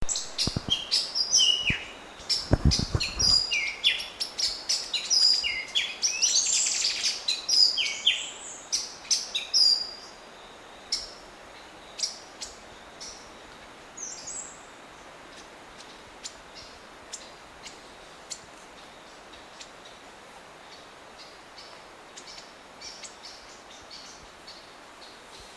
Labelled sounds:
Giant Sunbird (Dreptes thomensis)
- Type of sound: song
- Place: Monte Carmo, Sao Tome
- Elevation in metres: 130
- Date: 2016-08-08 18:00